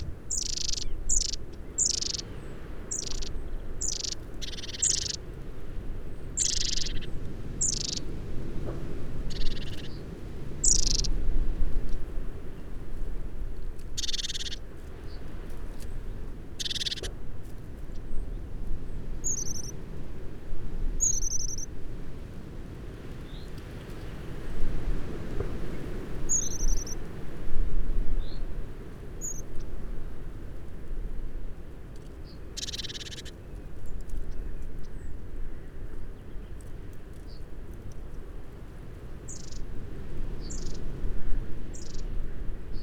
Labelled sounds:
Long-tailed Tit (Aegithalos caudatus)
- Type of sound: call